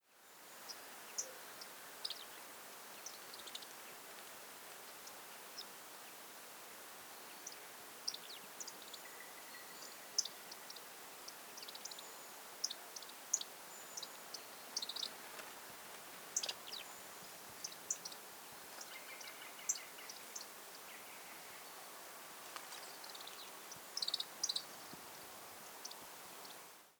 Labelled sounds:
Yellowhammer (Emberiza citrinella)
- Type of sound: call
- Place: Neussargues en Pinatelle, Cantal, Auvergne-Rhône-Alpes, France
- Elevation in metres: 850
- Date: 2017-10-15 12:30